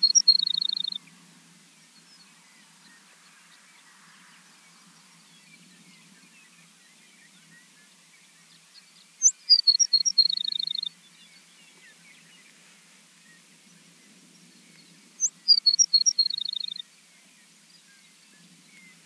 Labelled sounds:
Baird's Sparrow (Centronyx bairdii)
- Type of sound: song